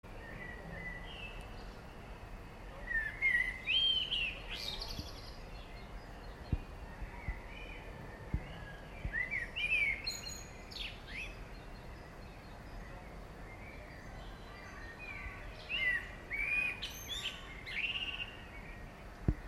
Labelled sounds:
Common Blackbird (Turdus merula)
- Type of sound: song
- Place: Tarsus, Tarsus, Mersin, Turkey
- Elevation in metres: 30
- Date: 2018-04-29 03:00